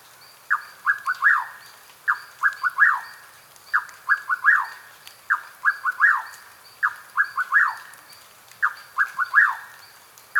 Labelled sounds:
Rufous Nightjar (Antrostomus rufus)
- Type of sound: song